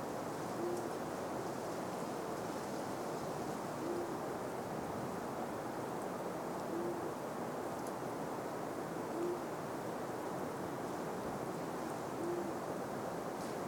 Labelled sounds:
Long-eared Owl (Asio otus)
- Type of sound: song